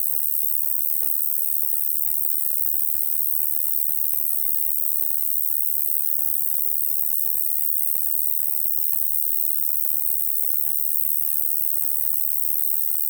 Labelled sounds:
Roesel’s Bush-cricket (Roeseliana roeselii)
- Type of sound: calling song